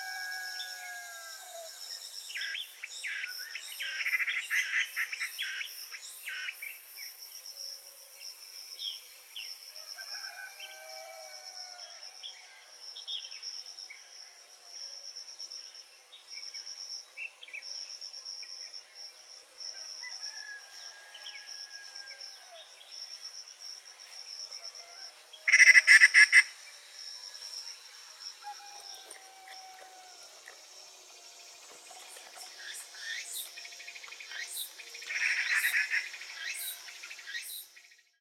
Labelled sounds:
Grey Treepie (Dendrocitta formosae)
- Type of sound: song